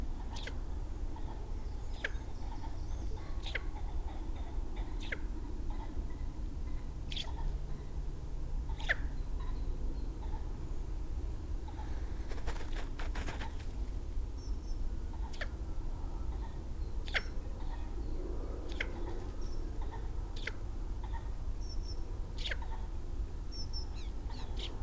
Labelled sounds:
Common Pheasant (Phasianus colchicus)
- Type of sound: call
- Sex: male
- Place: Ryedale District (near West Lutton), North Yorkshire, England, United Kingdom
- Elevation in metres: 100
- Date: 2013-12-12 07:39
- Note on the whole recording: Male pheasant call ... not filtered ... parabolic ... background noise